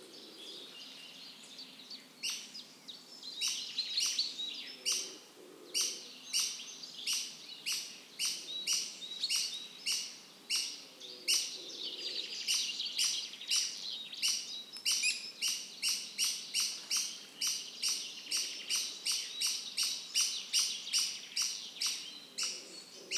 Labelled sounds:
Great Spotted Woodpecker (Dendrocopos major)
- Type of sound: call